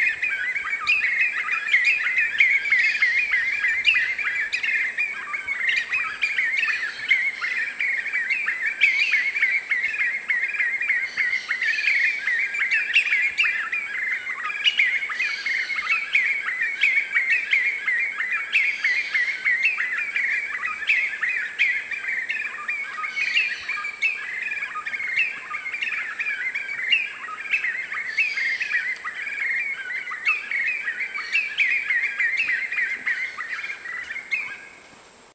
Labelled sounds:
Black-fronted Nunbird (Monasa nigrifrons)
- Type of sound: song